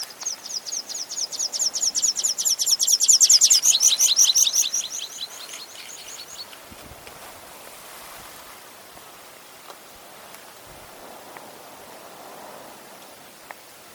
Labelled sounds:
Water Pipit (Anthus spinoletta)
- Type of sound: song
- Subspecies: spinoletta
- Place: Bieszczady Mountains, Poland
- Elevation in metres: 1330
- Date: 2010-05-24
- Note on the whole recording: song of a bird, short phrases given when perched, long ones when in song flight